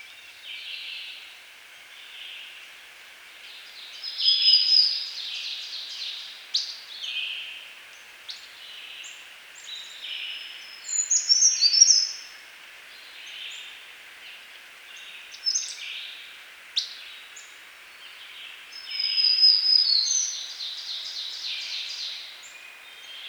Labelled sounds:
Brown Creeper (Certhia americana)
- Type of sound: song